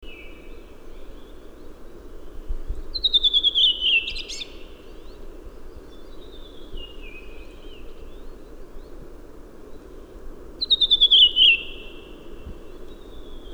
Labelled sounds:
Redwing (Turdus iliacus)
- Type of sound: drumming, song
- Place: Inari, Pohjois-Lappi, Lapland, Finland
- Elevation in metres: 130
- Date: 2004-06-15